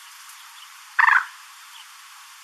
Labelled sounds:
Common Moorhen (Gallinula chloropus)
- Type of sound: call
- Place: Bathurst, Eastern Cape, South Africa
- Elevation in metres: 240
- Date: 2015-05-12 12:21